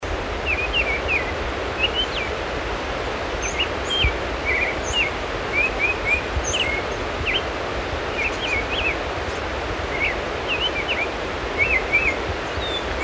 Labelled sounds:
Chestnut-bellied Thrush (Turdus fulviventris)
- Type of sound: song
- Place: Zamora-Chinchipe: Reserva Tapichalaca, near Q. Cristopher Parson, Ecuador
- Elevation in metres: 1850
- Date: 2004-02-10 06:58
- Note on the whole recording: Edge of tall humid forest